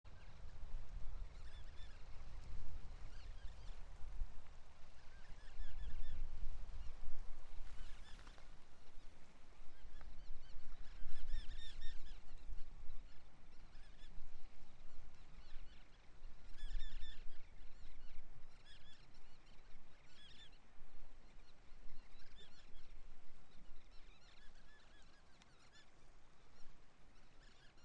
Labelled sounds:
Plain Laughingthrush (Pterorhinus davidi)
- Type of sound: call
- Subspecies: concolor
- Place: Ganggongling Pass, Jiuzhaigou-Songpan highway, Sichuan, China
- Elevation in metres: 3600
- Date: 2016-05-25 10:00